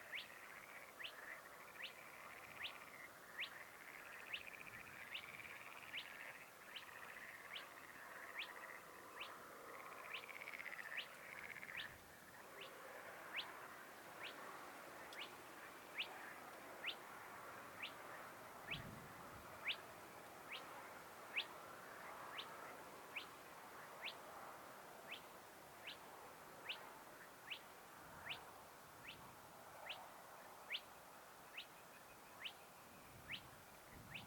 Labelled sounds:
Spotted Crake (Porzana porzana)
- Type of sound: song